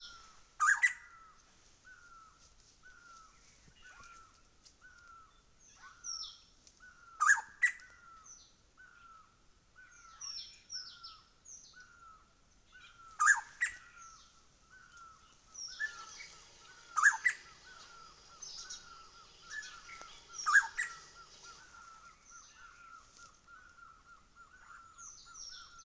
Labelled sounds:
Rusty-cheeked Scimitar Babbler (Erythrogenys erythrogenys)
- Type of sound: call, song
- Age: adult
- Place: Jhaltola, Pithoragarh, Uttarakhand, India
- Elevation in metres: 1400
- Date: 2019-11-25 07:52